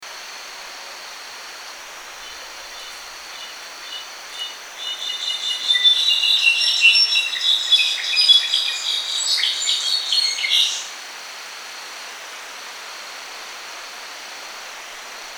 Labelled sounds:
Brown-backed Solitaire (Myadestes occidentalis)
- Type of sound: song
- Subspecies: oberholseri
- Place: Quetzal Camp, El Triunfo, Chiapas, Mexico
- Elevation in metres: 2000
- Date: 2015-03-13 18:15